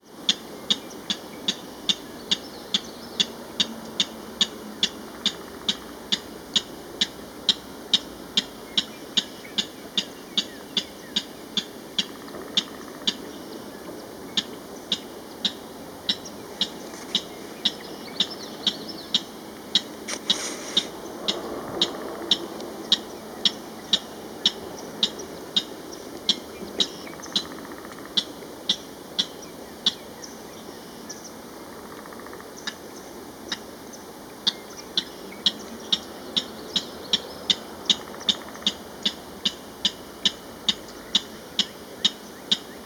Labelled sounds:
King Rail (Rallus elegans)
- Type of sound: call, "kek" series
- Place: Big Branch Marsh NWR, St. Tammany Parish, Louisiana, United States
- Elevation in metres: 0
- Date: 2019-03-20 07:24